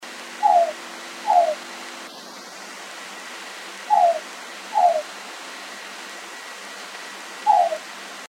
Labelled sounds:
Papuan Boobook (Ninox theomacha)
- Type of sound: call
- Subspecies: theomacha
- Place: 'Ambua Lodge', Southern Highlands, Papua New Guinea
- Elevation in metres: 2100
- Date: 1990-07-18 07:00